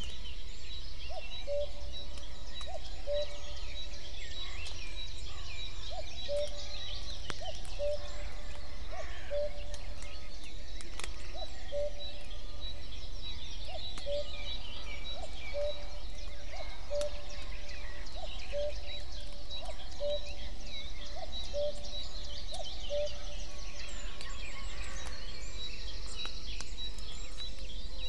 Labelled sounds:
Common Cuckoo (Cuculus canorus)